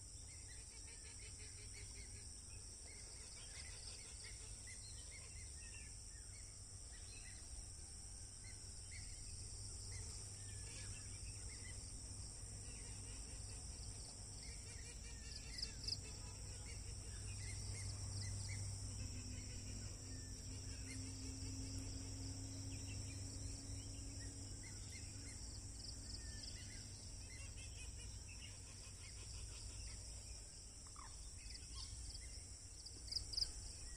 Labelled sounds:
Andaman Teal (Anas albogularis)